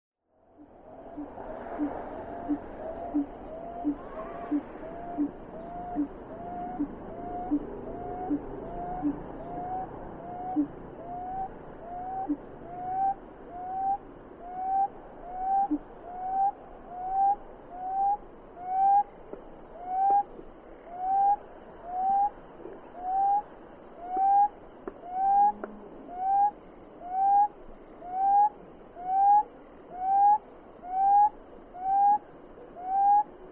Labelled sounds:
Red-chested Flufftail (Sarothrura rufa)